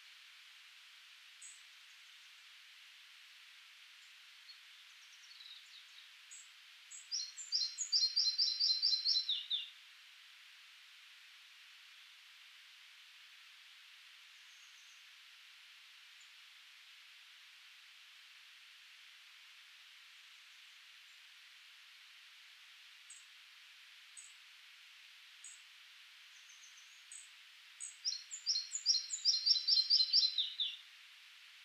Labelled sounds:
Red-breasted Flycatcher (Ficedula parva)
- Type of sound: song